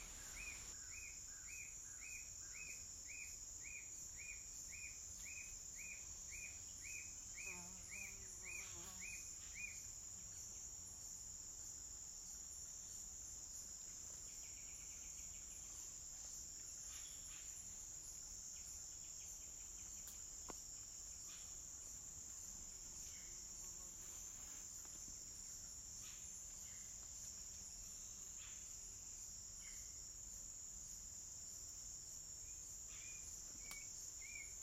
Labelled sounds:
Brown Nunlet (Nonnula brunnea)
- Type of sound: song
- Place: Piamonte, Cauca, Colombia
- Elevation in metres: 294
- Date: 2018-12-07 15:30
- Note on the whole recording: En bosque secundario, con bambu y cultivos abandonados, inicialmente su identidad fue desconocida (no se logro observar), el audio no tiene modificaciones